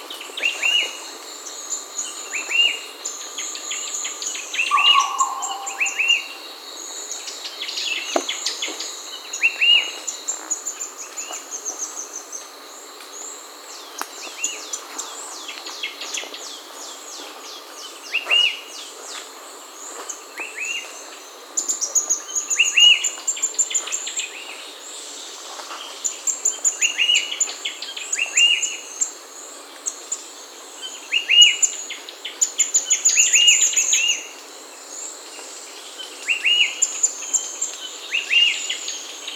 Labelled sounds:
Red-tailed Vanga (Calicalicus madagascariensis)
- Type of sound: song